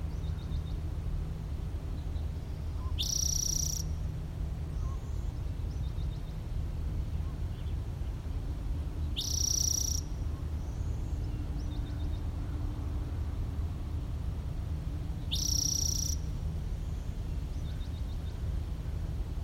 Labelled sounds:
Spotted Towhee (Pipilo maculatus)
- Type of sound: song